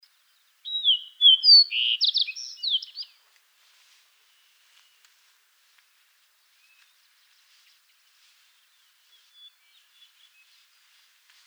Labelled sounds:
Slate-colored Fox Sparrow (Passerella schistacea)
- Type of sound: song
- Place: Morfee Mountain, near Mackenzie, British Columbia, Canada
- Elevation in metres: 1500
- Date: 2014-06-21 09:22
- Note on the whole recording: Individual No 4 recorded here today, 2nd recording of it; regarding the subspecies, the birds here look like the birds farther south in the Rockies (see forum started by Andrew Spencer re Jasper N.P. records), which is like schistacea in comparison to altivagans, particularly in the extensive gray on the head and some on the back, and unlike altivagans as generally characterized by many (Swarth, modern birder lit). Both are (largely) genetically Slate-colored (Zink et al.); some wind problems